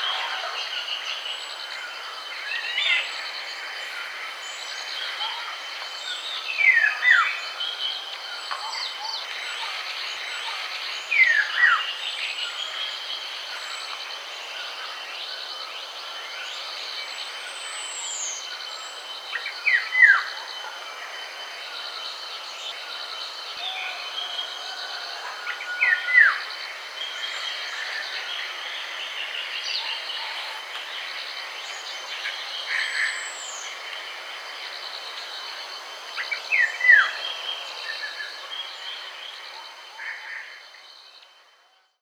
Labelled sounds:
Maroon Oriole (Oriolus traillii)